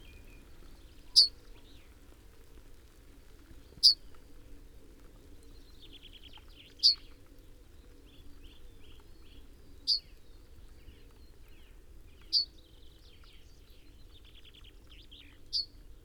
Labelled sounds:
Yellowhammer (Emberiza citrinella)
- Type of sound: call
- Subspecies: citrinella
- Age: adult
- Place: Ryedale District, (near Helperthorpe), North Yorkshire, England, United Kingdom
- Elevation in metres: 90
- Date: 2020-03-30 07:10
- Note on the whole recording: Yellowhammer call ... dpa 4060s in parabolic to MixPre3 ... not filtered ... background noise ... rain